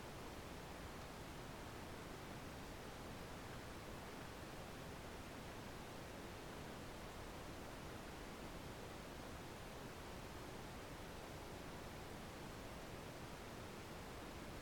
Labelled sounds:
Common Moorhen (Gallinula chloropus)
- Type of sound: nocturnal flight call